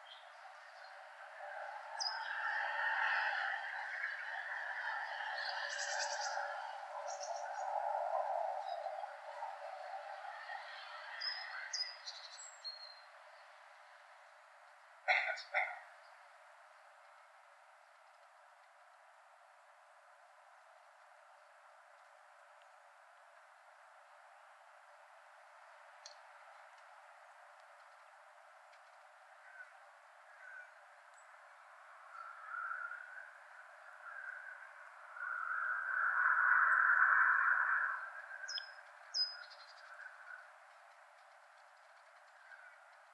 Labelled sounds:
Carrion Crow (Corvus corone)
- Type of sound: call